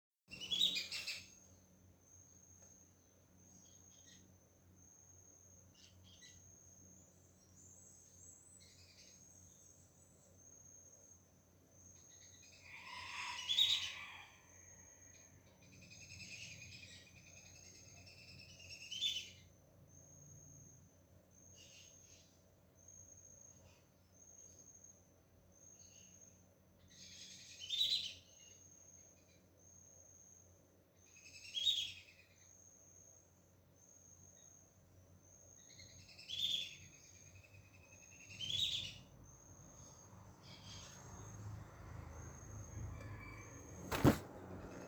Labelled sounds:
Mouse-colored Tyrannulet (Phaeomyias murina)
- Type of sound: song
- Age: adult
- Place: Leticia, Amazonas, Colombia
- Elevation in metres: 80
- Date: 2020-04-19 06:30
- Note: The recording was not modified in any way. Habitat was an urban setting, in the fruit trees in someone's patio. Weather was hot and sunny